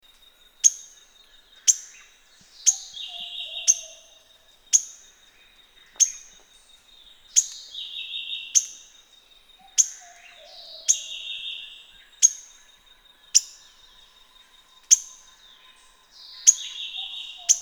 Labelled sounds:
Grey-throated Leaftosser (Sclerurus albigularis)
- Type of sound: call
- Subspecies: zamorae
- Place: Wildsumaco, 5km NW Guagua Sumaco, Napo, Ecuador
- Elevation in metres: 1300
- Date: 2011-01-27 06:30
- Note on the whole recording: in response to playback of XC72494